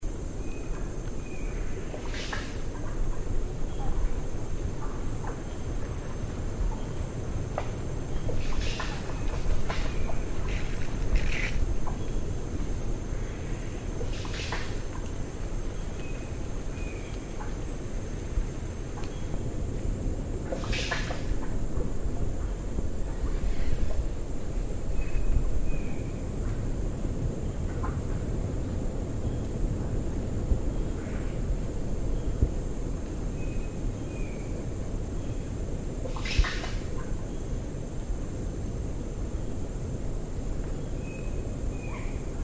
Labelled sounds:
Chestnut-headed Oropendola (Psarocolius wagleri)
- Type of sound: song
- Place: Bahía Solano, Choco, Colombia
- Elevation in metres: 20
- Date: 2012-11-22 07:00